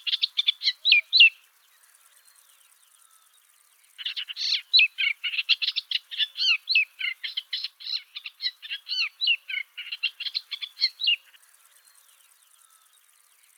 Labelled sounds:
Eastern Olivaceous Warbler (Iduna pallida)
- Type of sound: song